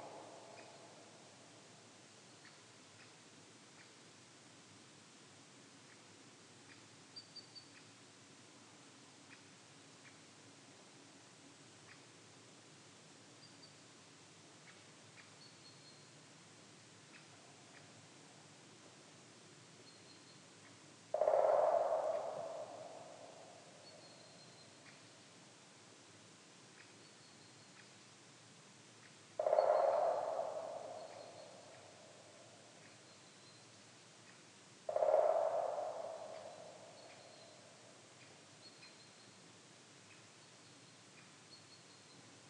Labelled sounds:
Great Spotted Woodpecker (Dendrocopos major)
- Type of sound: drumming